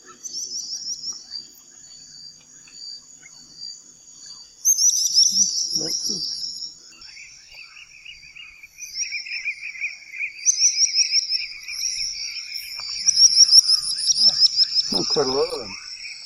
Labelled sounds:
Common Sandpiper (Actitis hypoleucos)
- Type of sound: call
- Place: Tenegang tributary, Lower Kinabatangan River, Sabah, Borneo, Malaysia
- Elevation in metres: 10
- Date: 2015-01-11 09:30